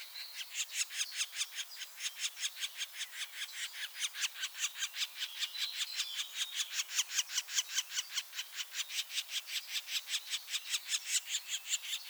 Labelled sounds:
Middle Spotted Woodpecker (Dendrocoptes medius)
- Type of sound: begging call